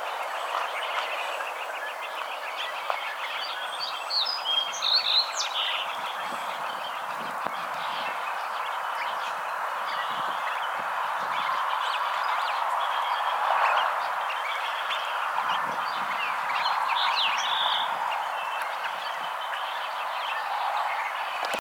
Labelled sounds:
Pine Grosbeak (Pinicola enucleator)